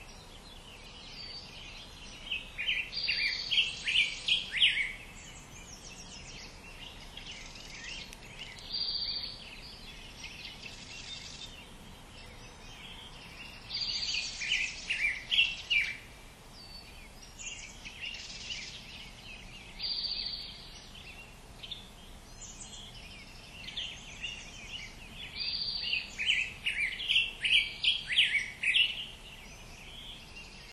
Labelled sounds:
Black-headed Grosbeak (Pheucticus melanocephalus)
- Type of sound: song